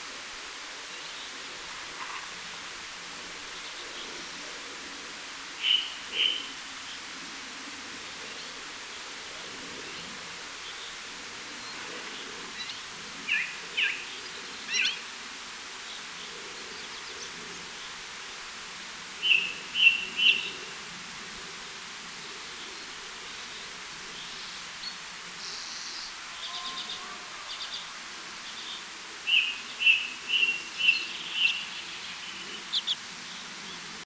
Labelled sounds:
Lesser Redpoll (Acanthis cabaret)